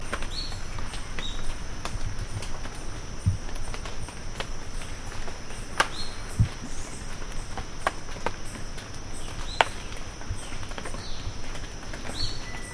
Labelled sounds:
Olive-faced Flatbill (Tolmomyias viridiceps)
- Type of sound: call
- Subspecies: viridiceps
- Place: Ridge south of Miazi, Nangaritza, Zamora-Chinchipe, Ecuador
- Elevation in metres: 1100
- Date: 2020-02-02 09:09